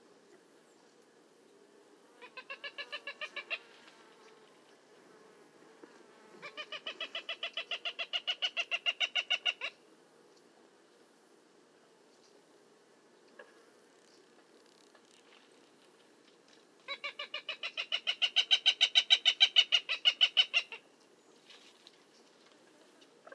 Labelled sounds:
Cooper's Hawk (Accipiter cooperii)
- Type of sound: call